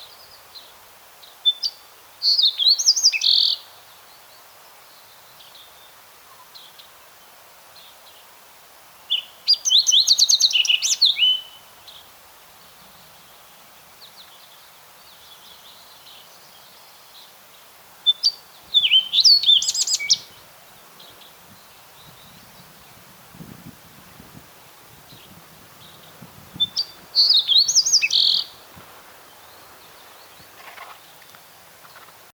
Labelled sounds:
Thick-billed Fox Sparrow (Passerella megarhyncha)
- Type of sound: song